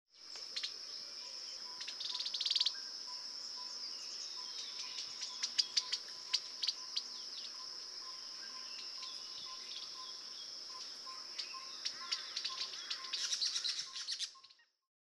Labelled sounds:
African Firefinch (Lagonosticta rubricata)
- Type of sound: call
- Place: Kabompo gorge, North-Western province, Zambia
- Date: 2019-09-17 08:00